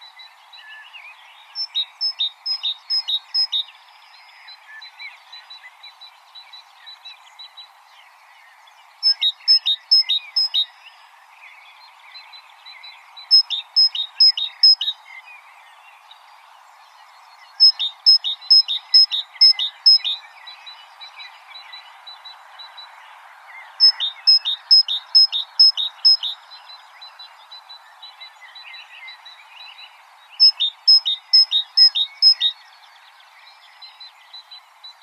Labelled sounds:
Great Tit (Parus major)
- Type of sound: song